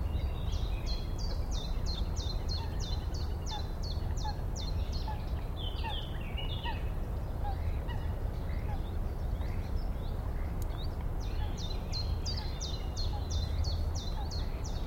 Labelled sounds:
Common Chiffchaff (Phylloscopus collybita)
- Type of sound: song